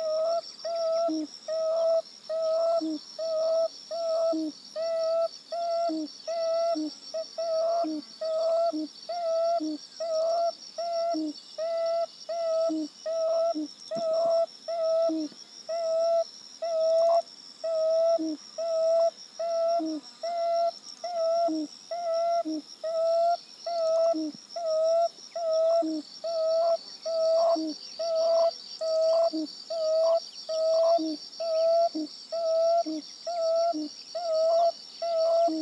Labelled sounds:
Red-chested Flufftail (Sarothrura rufa)
- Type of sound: call